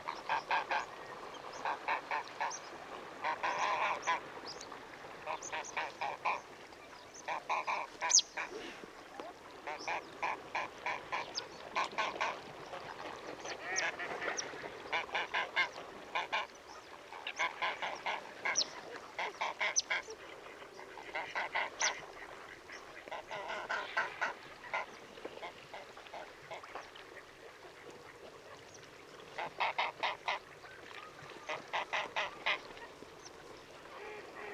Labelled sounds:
Greylag Goose (Anser anser)
- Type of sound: alarm call, call
- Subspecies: rubrirostris
- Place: Durgun, Khovd, Mongolia
- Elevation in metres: 1200
- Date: 2022-09-03 09:00